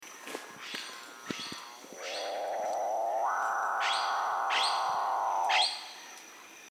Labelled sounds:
Capuchinbird (Perissocephalus tricolor)
- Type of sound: lekking
- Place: road to the Rio Cuyuni east of Tumeremo, Bolivar, Venezuela
- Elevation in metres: 200
- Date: 2006-12-30 07:30
- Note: given only once; the bird flew away shortly after giving this call